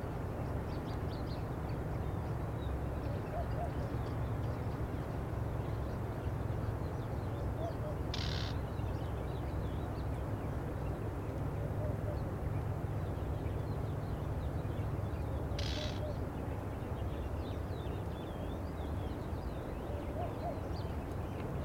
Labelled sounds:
Marsh Warbler (Acrocephalus palustris)
- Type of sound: call